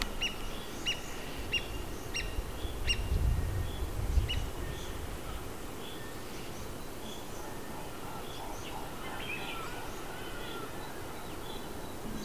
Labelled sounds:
Crowned Hornbill (Lophoceros alboterminatus)
- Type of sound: call
- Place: Port Alfred, Western District, Eastern Cape, South Africa
- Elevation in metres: 80
- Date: 2014-09-17 10:30